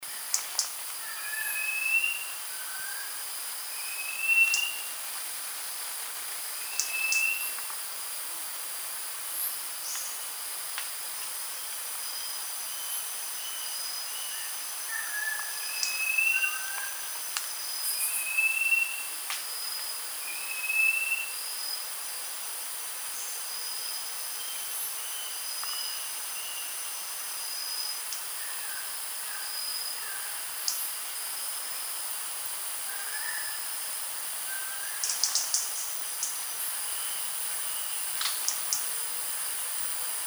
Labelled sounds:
Midget Flowerpecker (Dicaeum aeneum)
- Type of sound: call
- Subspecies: becki
- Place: Chupukama Ridge Guadalcanal 1320m, Solomon Islands
- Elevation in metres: 1300
- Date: 2015-09-15 11:10